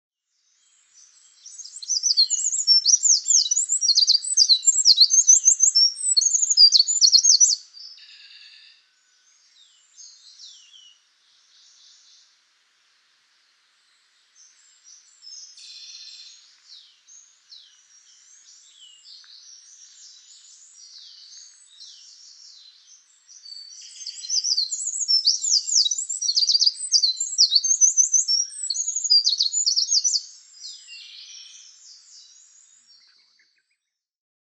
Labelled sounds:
Eurasian Wren (Troglodytes troglodytes)
- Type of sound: song
- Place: Tairo-Ike, Miyakejima, Japan
- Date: 2015-05-21 9:00